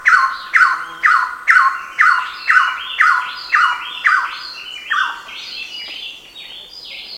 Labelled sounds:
Chestnut Wood Quail (Odontophorus hyperythrus)
- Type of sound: song
- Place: Reserva Rio Blanco, Aguas de Manizales, Manizales, Colombia
- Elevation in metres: 2500
- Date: 2016-02-03 09:00